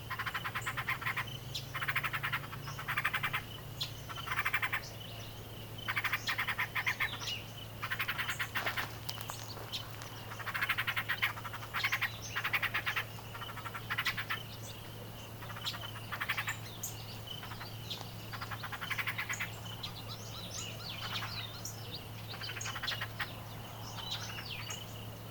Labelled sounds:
Curve-billed Thrasher (Toxostoma curvirostre)
- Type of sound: call
- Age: adult
- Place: Parque La Colorada, Álamos, Sonora, Mexico
- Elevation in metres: 420
- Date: 2019-09-28 07:30
- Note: Calling from a shrubby tree, came out while recording